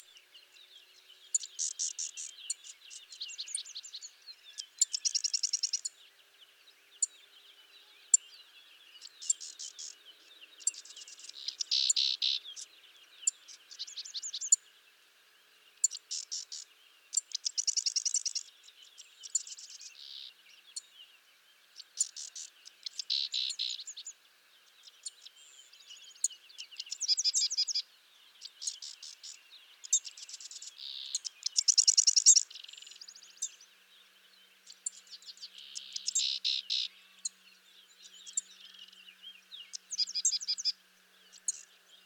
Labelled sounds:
Grass Wren (Cistothorus platensis)
- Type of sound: song
- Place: Parque las maravillas, Topilejo, Mexico
- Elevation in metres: 2900
- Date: 2021-06-14 11:30
- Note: wildtroncis mono amplified Tascam Dr05